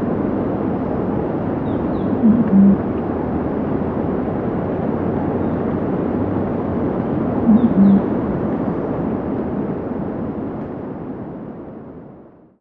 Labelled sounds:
White-bellied Imperial Pigeon (Ducula forsteni)
- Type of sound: song